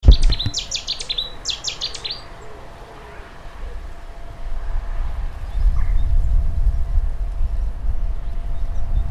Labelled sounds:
Cetti's Warbler (Cettia cetti)
- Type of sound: song
- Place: Den Haag, Den Haag, Zuid-Holland, Netherlands
- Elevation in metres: 0
- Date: 2016-04-27 18:00